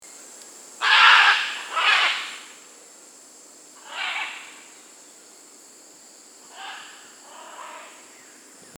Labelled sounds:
Red-and-green Macaw (Ara chloropterus)
- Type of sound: call
- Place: Yasuní Research Station, Parque Nacional Yasuní, Orellana, Ecuador
- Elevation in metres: 280
- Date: 2008-01-08 10:45